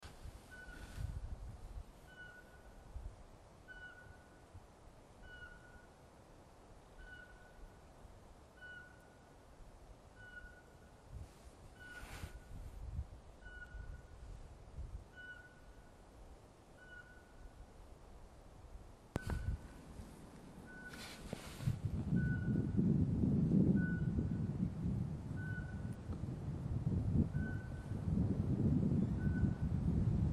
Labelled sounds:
Eurasian Pygmy Owl (Glaucidium passerinum)
- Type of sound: song
- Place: Karolinka, Vsetín, Zlínský kraj, Czech Republic
- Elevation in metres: 800
- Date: 2019-02-26 18:30